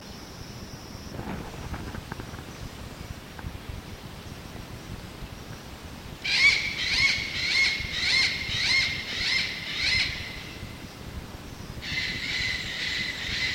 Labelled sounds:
Eclectus Parrot (Eclectus roratus)
- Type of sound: call
- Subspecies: vosmaeri
- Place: Bacan Island, Indonesia
- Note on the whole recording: Previously published on AVoCet as AV5086. Certainty: 100%. ID determined by: not specifically indicated; recordist normally sees birds recorded and indicates if any question. GPS: centroid; Googl Earth; PCR. Recorded November 1991